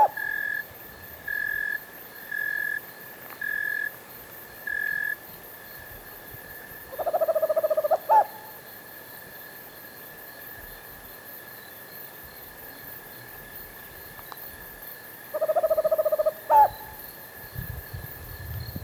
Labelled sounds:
Tropical Screech Owl (Megascops choliba)